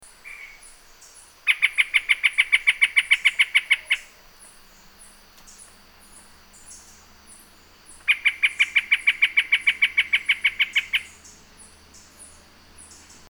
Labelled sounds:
Black-hooded Antshrike (Thamnophilus bridgesi)
- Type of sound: call
- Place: Estación Biológica Las Cruces, San Vito de Coto Brus, Puntarenas, Costa Rica
- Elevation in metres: 1300
- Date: 2011-02-08 11:00
- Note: natural vocalization; calls from a male bird